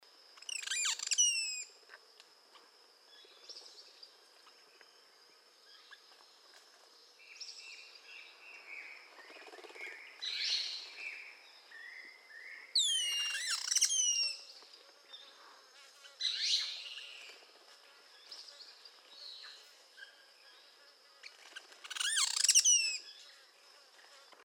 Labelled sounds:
Rose-throated Becard (Pachyramphus aglaiae)
- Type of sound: call
- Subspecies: albiventris
- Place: Minas Nuevas, Álamos, Sonora, Mexico
- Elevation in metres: 400
- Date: 2018-07-26 06:41
- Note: calls coming from a pair; Arroyo Aguamarina